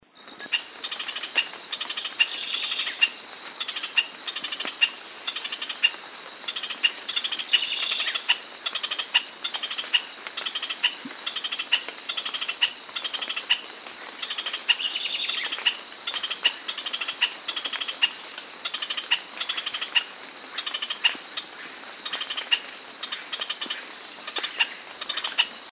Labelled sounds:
Rufous-capped Spinetail (Synallaxis ruficapilla)
- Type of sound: song
- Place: Lençois, Bahia. Road to Remanso, Brazil
- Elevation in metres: 480
- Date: 1997-07-18 06:25
- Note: in understory of humid forest. For ssp "chapadadiamantinensis" see discussion on XC80910 and related forum topic 12610